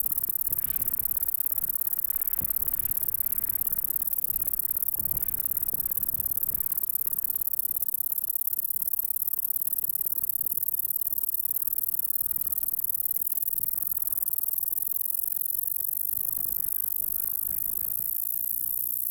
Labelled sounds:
Large Saw-tailed Bush-cricket (Polysarcus denticauda)
- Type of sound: calling song